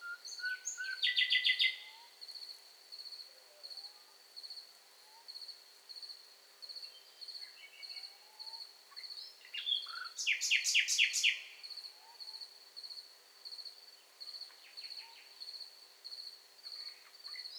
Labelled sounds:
Common Nightingale (Luscinia megarhynchos)